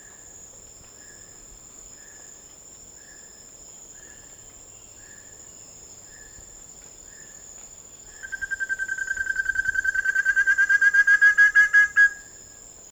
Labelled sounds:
Black-headed Antthrush (Formicarius nigricapillus)
- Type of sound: song